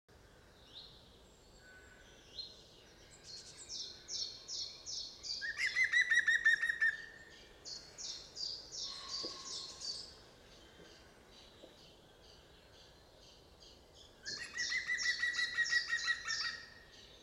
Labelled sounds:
European Green Woodpecker (Picus viridis)
- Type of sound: call, drumming
- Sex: female, male
- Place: Dover District (near Goodnestone), Kent, England, United Kingdom
- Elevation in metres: 40
- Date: 2016-04-03 08:00
- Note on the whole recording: Male calling, drumming softly and tapping in mature beech. Female soft calls close by. Park-like woodland and pasture. Roland R-26 recorder and wildtronics dish